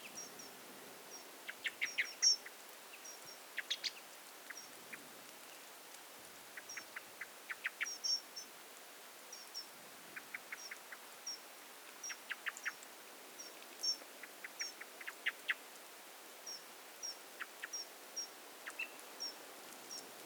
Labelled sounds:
Song Thrush (Turdus philomelos)
- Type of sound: alarm call